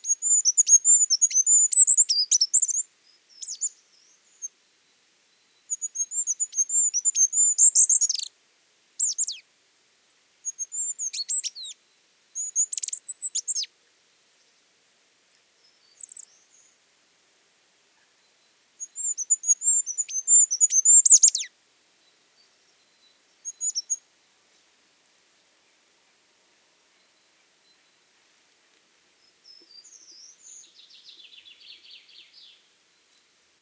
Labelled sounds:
Goldcrest (Regulus regulus)